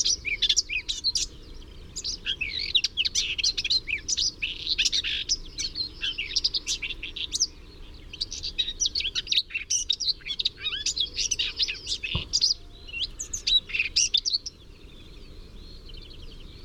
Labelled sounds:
Common Whitethroat (Curruca communis)
- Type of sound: song